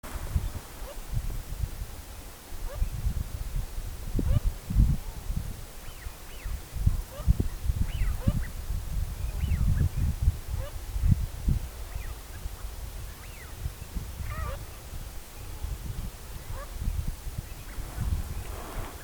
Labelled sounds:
Eurasian Wigeon (Mareca penelope)
- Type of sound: call
- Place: Khasanskiy rayon, Primorskiy kray, Russian Federation
- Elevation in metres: 130
- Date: 2015-05-07 07:30